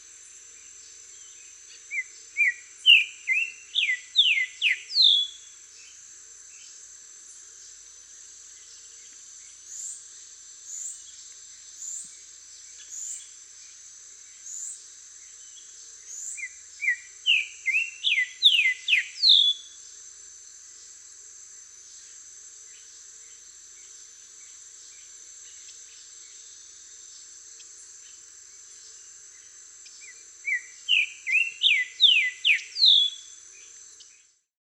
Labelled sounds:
Streaked Saltator (Saltator striatipectus)
- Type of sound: song